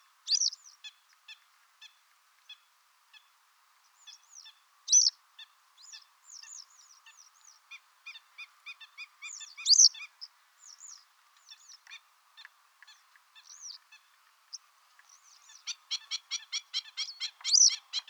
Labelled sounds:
Western Yellow Wagtail (Motacilla flava)
- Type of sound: call
- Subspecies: feldegg
- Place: Lesbos, North Aegean Region, Decentralized Administration of the Aegean, Greece
- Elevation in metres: 0
- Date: 2021-06-26 09:30